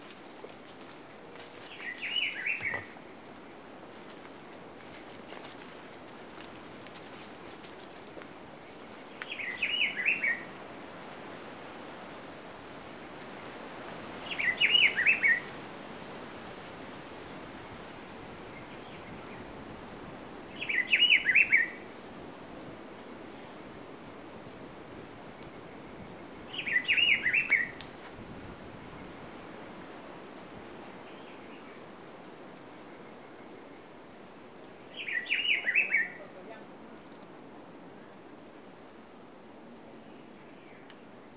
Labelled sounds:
Rufous-browed Peppershrike (Cyclarhis gujanensis)
- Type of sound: song
- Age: adult
- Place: Santa Ana (near Machuruca), Carirubana, Falcón, Venezuela
- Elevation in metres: 360
- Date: 2022-09-24 08:00